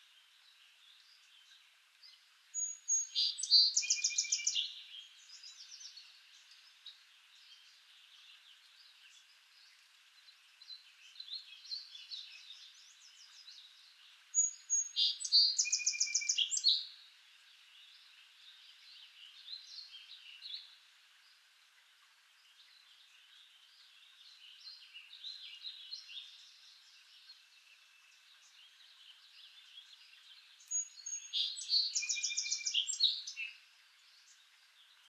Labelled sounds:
Song Sparrow (Melospiza melodia)
- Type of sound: song